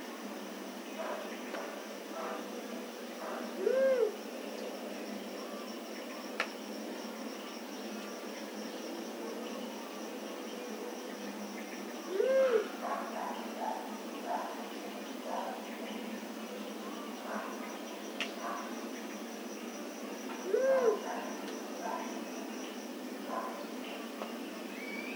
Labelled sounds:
Striped Owl (Asio clamator)
- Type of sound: song